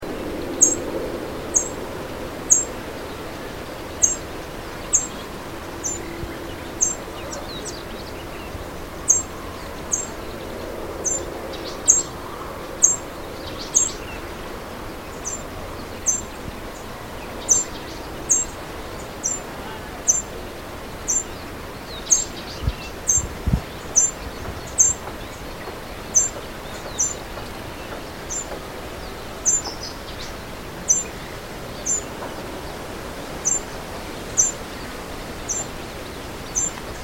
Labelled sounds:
Yellow Bishop (Euplectes capensis)
- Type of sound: call
- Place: Nyeri, Kenya
- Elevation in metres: 1800
- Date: 2016-01-27 12:00
- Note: Recording taken at the Dedan Kimathi University of Technology wildlife conservancy